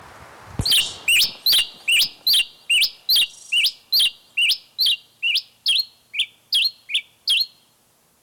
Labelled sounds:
Grey-breasted Wood Wren (Henicorhina leucophrys)
- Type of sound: song
- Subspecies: mexicana
- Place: Cerro San Felipe (La Cumbre), Oaxaca 2600 -, Mexico
- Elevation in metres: 2800
- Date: 2001-03-11 11:30